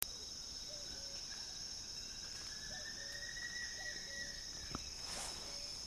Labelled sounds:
Greyish Mourner (Rhytipterna simplex)
- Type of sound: song
- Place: Explorer's Inn, Tambopata, Peru
- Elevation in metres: 100